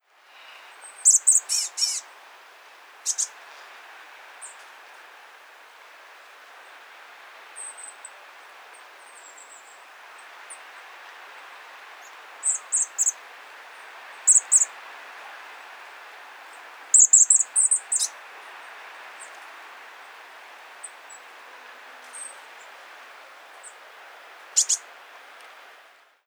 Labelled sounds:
Chestnut-backed Chickadee (Poecile rufescens)
- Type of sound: call
- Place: Cape Flattery, Neah Bay, Clallam County, Washington, United States
- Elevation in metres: 20
- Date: 2018-09-01 12:30
- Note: Point-blank calls... I was searching for a rare bird, and had ducked into a large bush. While in the bush, this Chestnut-backed Chickadee landed about 2 feet to the left of my ear, and I froze and quietly hit "record" on my Olympus, which I'd had in hand the whole time. Habitat: tall evergreens with low brush on high, rocky cliffs above the ocean. Migrant trap. Weather: mild, sunny. HPF used